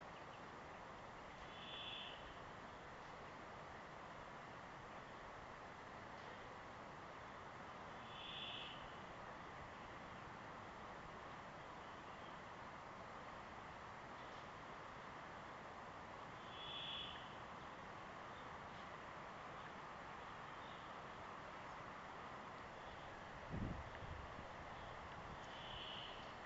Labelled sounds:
Brambling (Fringilla montifringilla)
- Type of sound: song
- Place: Gornomariyskiy rayon, Mari El Republic, Russian Federation
- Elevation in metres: 80
- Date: 2013-04-29 18:30